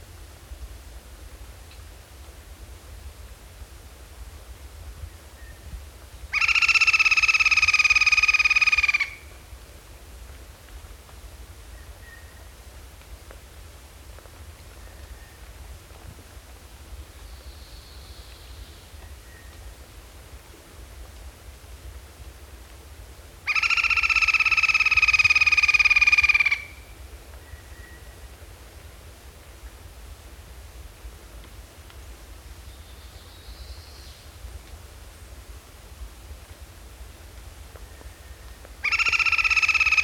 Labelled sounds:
Andean Flicker (Colaptes rupicola)